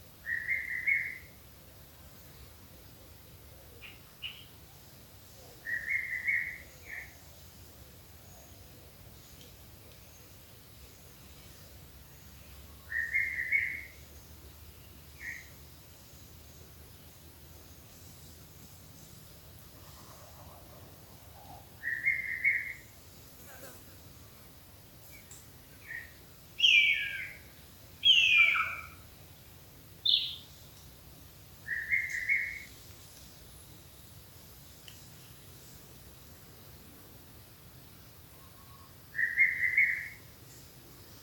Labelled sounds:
Rainbow Pitta (Pitta iris)
- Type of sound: song
- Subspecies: iris
- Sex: male
- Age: adult
- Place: Holmes, Darwin Municipality, Northern Territory, Australia
- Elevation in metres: 10
- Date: 2021-10-29 09:29